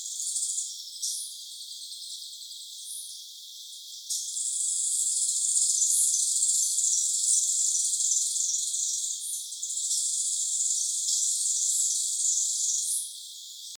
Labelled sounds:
Equatorial Greytail (Xenerpestes singularis)
- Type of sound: song